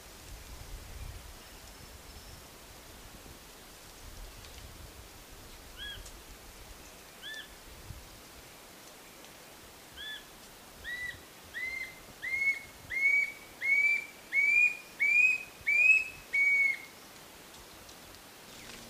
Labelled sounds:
Grey-hooded Attila (Attila rufus)
- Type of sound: song